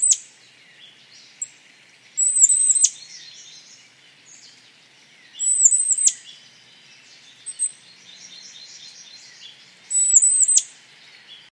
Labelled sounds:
Tufted Titmouse (Baeolophus bicolor)